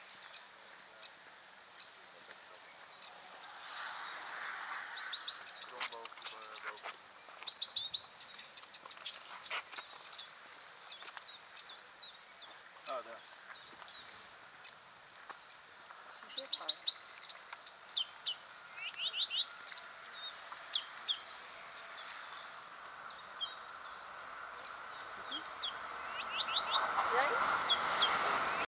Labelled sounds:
Blyth's Reed Warbler (Acrocephalus dumetorum)
- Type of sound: song